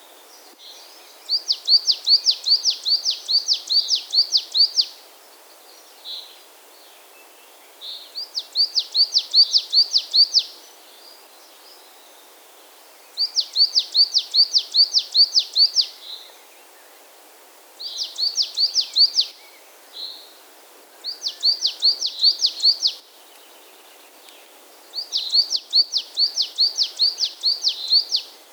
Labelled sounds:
Coal Tit (Periparus ater)
- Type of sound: song
- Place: Gemeinde Brand bei Bludenz (near Brand bei Bludenz), Bludenz, Vorarlberg, Austria
- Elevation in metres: 1600
- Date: 2021-04-23 09:55